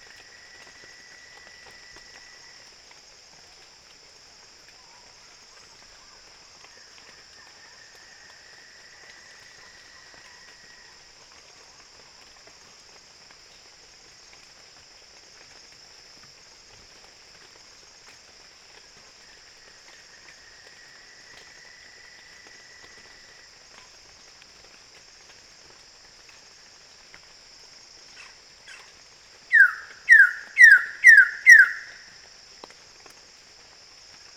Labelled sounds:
Wilson's Bird-of-paradise (Diphyllodes respublica)
- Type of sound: song